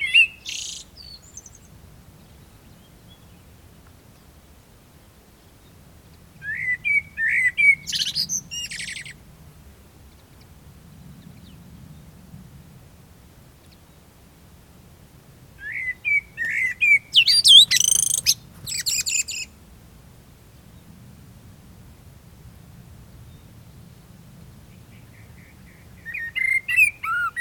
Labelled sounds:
Common Blackbird (Turdus merula)
- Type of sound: song